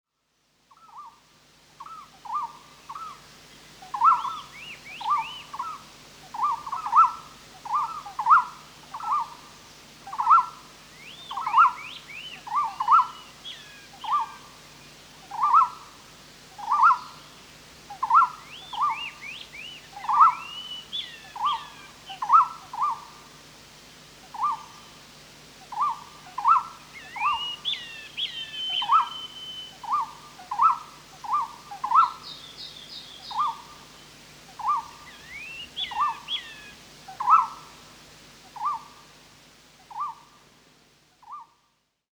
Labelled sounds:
Necklaced Barbet (Psilopogon auricularis)
- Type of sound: song
- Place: Mount Lang Bian, Vietnam
- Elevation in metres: 2000